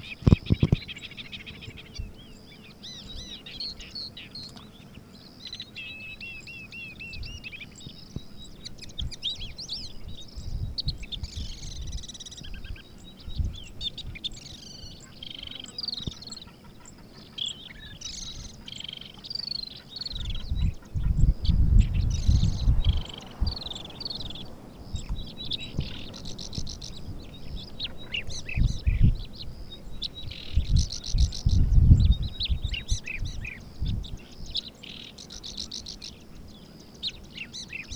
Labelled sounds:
Melodious Lark (Mirafra cheniana)
- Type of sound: call, imitation
- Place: Grootvlei grasslands, Dewetsdorp rd, Bloemfontein, Free State, South Africa
- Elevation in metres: 1400
- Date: 2023-11-25 07:30